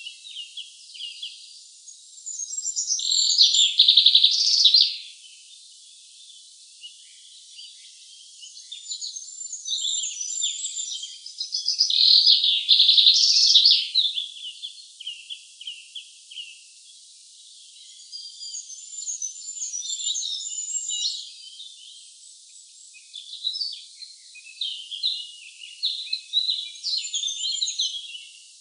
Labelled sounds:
Goldcrest (Regulus regulus)
- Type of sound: song